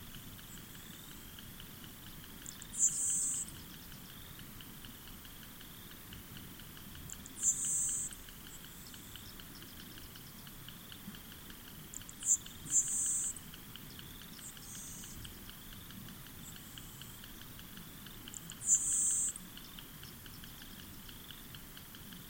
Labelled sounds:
Yellow Rail (Coturnicops noveboracensis)
- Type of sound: clicking